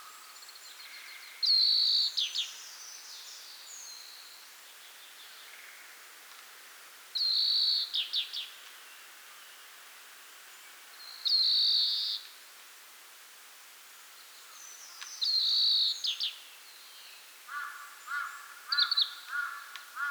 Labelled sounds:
Grey-capped Greenfinch (Chloris sinica)